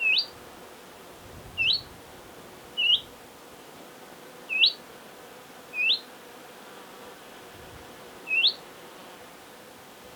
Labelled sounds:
Willow Warbler (Phylloscopus trochilus)
- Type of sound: call